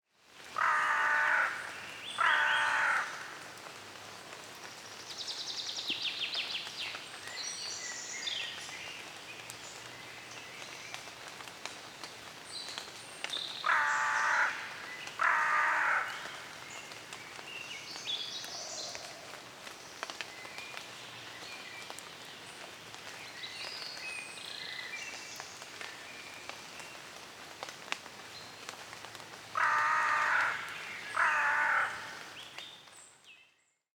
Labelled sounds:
Hooded Crow (Corvus cornix)
- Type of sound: call
- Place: Chammaz Kola, Nur, Mazandaran Province, Iran
- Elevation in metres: 0
- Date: 2022-04-22 09:00